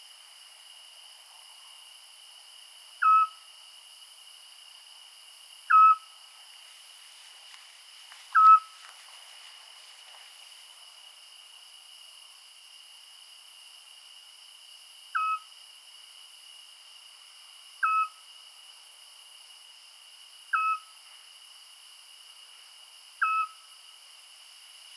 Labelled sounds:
Eurasian Scops Owl (Otus scops)
- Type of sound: song